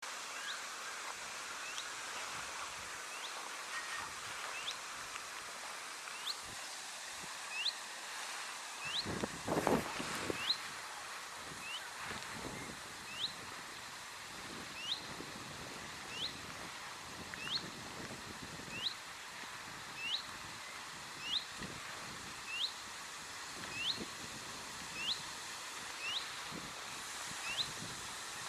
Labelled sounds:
Willow Warbler (Phylloscopus trochilus)
- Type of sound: call
- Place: Briteiros (Santo Estêvão), Guimarães, Braga, Portugal
- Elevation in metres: 130
- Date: 2019-09-22 15:23